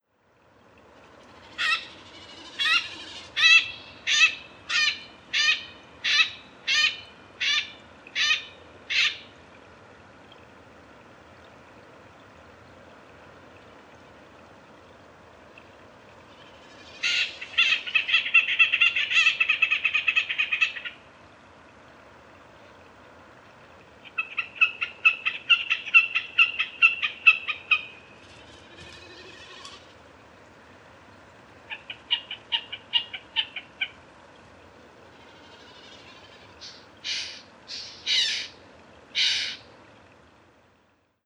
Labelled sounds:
Common Snipe (Gallinago gallinago)
- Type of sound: call, song
- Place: Fårskäret, Nordmaling Municipality, Västerbottens län, Sweden
- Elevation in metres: 0
- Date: 2022-05-07 04:00